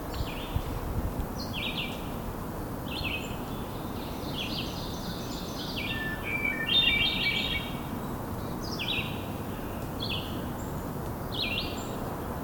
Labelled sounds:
Hermit Thrush (Catharus guttatus)
- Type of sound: song